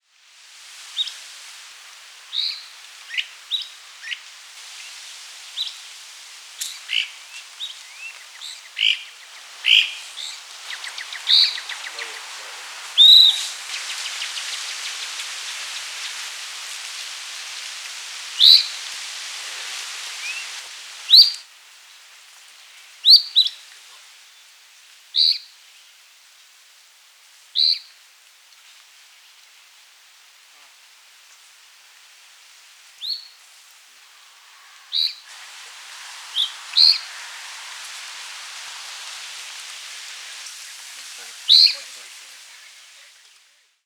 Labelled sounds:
La Sagra's Flycatcher (Myiarchus sagrae)
- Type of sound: call
- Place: North Key Largo, Florida, United States
- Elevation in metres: 15
- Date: 1998-04-30 14:00
- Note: edited and filtered calls of a stake out La Sagra's Flycatcher in North Key Largo